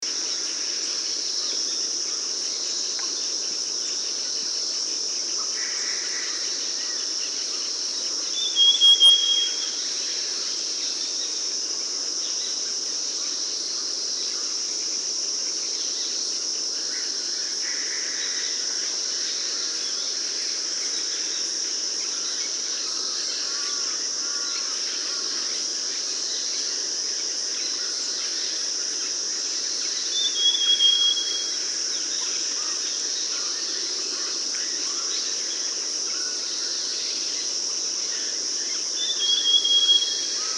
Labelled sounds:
Rufous Sibia (Heterophasia capistrata)
- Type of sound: song
- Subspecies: bayleyi
- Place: Yongkala side-valley, Bhutan
- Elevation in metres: 1500
- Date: 2019-11-14 07:40